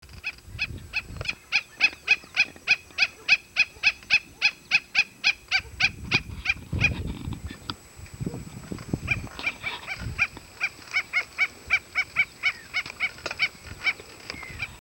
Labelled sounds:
White-backed Stilt (Himantopus melanurus)
- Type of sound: call
- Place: RPPN Pontal da Barra - Pelotas, Rio Grande do Sul, Brazil
- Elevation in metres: 0
- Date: 2007-11-25 11:13